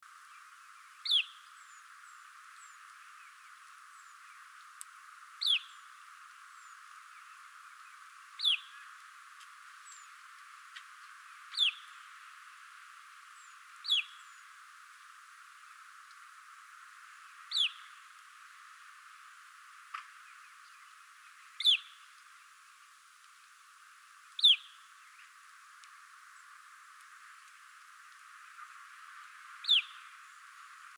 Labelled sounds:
Evening Grosbeak (Hesperiphona vespertina)
- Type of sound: call
- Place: San Bernardino National Forest (near Big Bear), San Bernardino, California, United States
- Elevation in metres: 2100
- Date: 2010-12-26 13:30